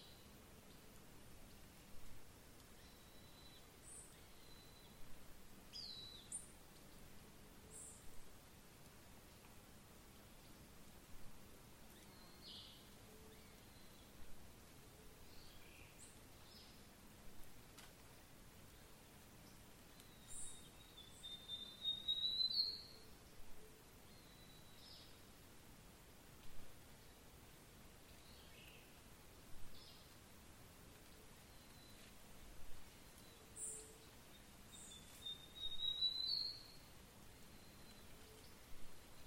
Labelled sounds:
Grey-and-gold Warbler (Myiothlypis fraseri)
- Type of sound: song